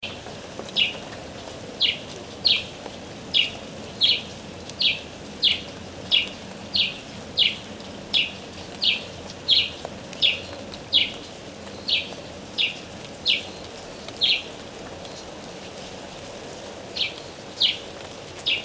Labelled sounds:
Southern Grey-headed Sparrow (Passer diffusus)
- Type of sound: call
- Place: Hoedspruit, South Africa
- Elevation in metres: 550
- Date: 2020-02-10 05:30